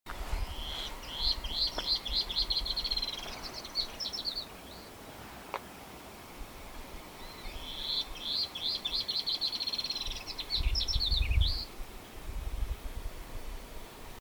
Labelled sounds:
Junin Canastero (Asthenes virgata)
- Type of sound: song
- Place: Abra Malaga (polilepys forest), Peru
- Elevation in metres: 3500
- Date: 2011-11-13 08:00